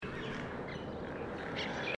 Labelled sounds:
Pin-tailed Snipe (Gallinago stenura)
- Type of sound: flight call
- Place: Wamm Farms, Dibba Al Fujairah, Fujairah, United Arab Emirates
- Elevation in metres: 20
- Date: 2021-12-17 14:00